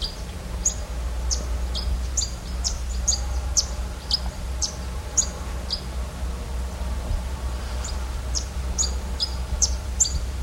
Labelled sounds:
White-vented Violetear (Colibri serrirostris)
- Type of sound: song